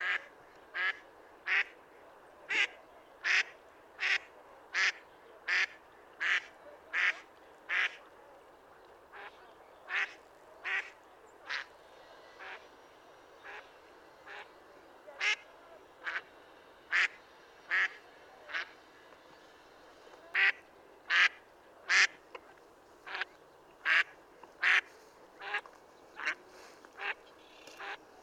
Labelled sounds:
Mexican Duck (Anas diazi)
- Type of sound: call
- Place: Toluca de Lerdo, Toluca, Estado de México, Mexico
- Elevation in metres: 2700
- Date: 2020-10-29 09:30